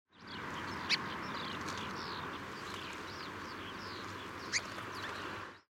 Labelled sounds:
Great Rosefinch (Carpodacus rubicilla)
- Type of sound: call
- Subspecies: severtzovi
- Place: Yushu airport area, Qinghai, China
- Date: 2019-07-12 14:00